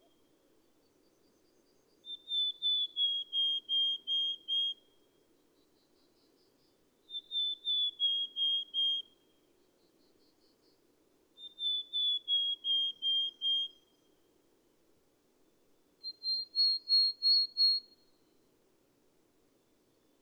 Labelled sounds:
Willow Tit (Poecile montanus)
- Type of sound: song